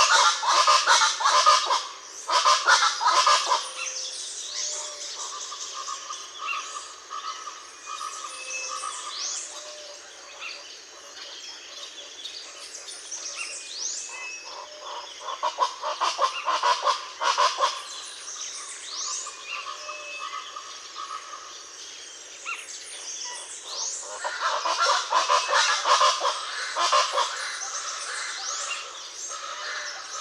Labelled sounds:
Little Chachalaca (Ortalis motmot)
- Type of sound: song